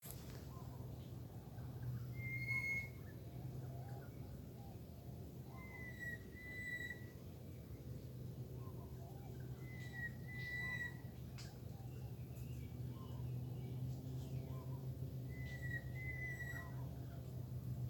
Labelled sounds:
Mangrove Robin (Peneothello pulverulenta)
- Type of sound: song
- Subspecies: alligator
- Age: adult
- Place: East Point, Darwin Municipality, Northern Territory, Australia
- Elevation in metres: 20
- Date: 2021-10-28 06:49
- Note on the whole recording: typical song notes, that at 1:58 tuneful phrase given while two birds (presumably rival males) fought with one another